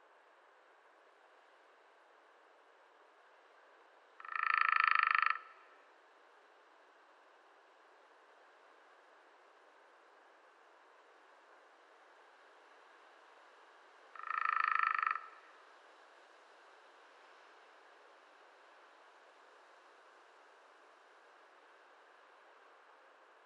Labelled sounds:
Hairy Woodpecker (Leuconotopicus villosus)
- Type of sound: drumming